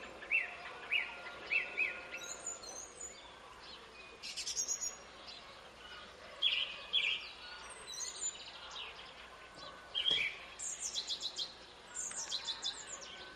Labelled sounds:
Song Thrush (Turdus philomelos)
- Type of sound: song